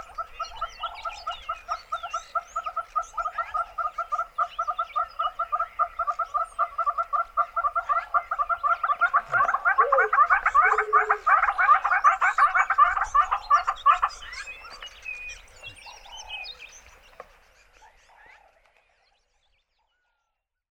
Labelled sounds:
Northern Red-billed Hornbill (Tockus erythrorhynchus)
- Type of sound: call